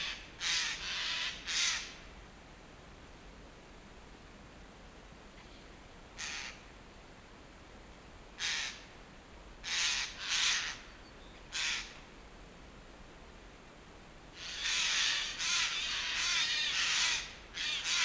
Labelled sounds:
Eurasian Jay (Garrulus glandarius)
- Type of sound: alarm call